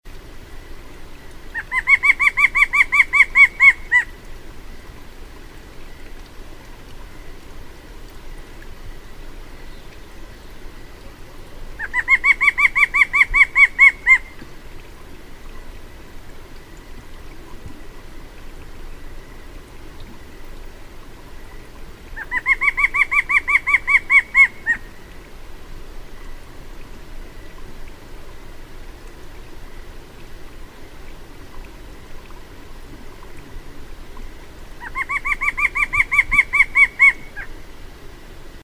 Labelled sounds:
Koepcke's Screech Owl (Megascops koepckeae)
- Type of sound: song
- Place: Acobamba 11°46'S - 74°47'W, Huancayo, Peru
- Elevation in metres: 2318
- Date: 2007-05-25